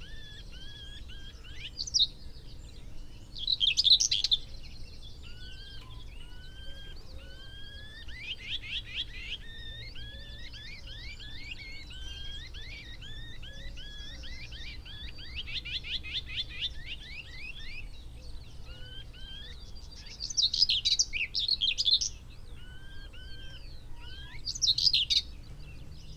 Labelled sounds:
Common Whitethroat (Curruca communis)
- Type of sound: song